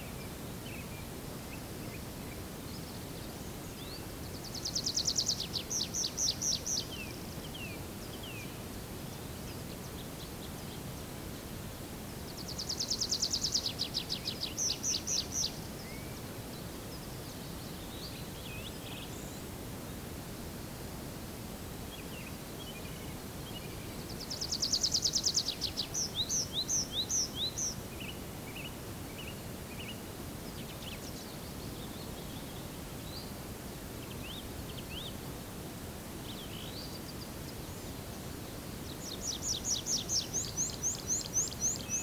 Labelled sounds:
Tree Pipit (Anthus trivialis)
- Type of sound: song